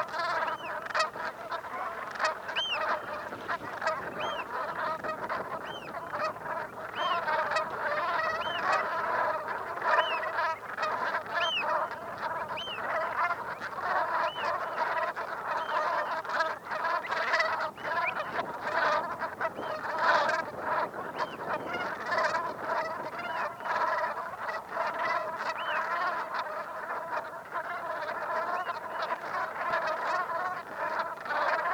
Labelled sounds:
Brant Goose (Branta bernicla)
- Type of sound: call